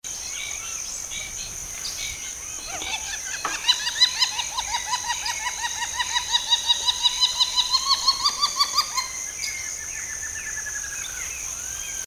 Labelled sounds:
Wattled Jacana (Jacana jacana)
- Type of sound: alarm call, call
- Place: Reserva Ecológica de Guapi Açu (REGUA), RJ, Brazil
- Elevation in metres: 30
- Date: 2017-10-30 18:00
- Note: Flushed from edge of wetland, about 40ft away